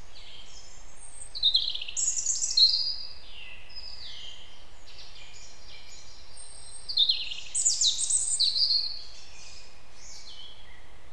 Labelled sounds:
European Robin (Erithacus rubecula)
- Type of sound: song